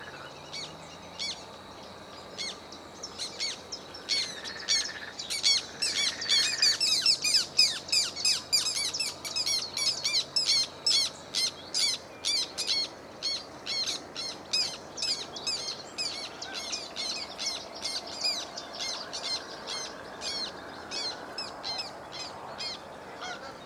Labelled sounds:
Black Tern (Chlidonias niger)
- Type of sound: flight call
- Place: Lexmond, Vijfheerenlanden, Zuid-Holland, Netherlands
- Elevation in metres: 0
- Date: 2020-06-01 6:31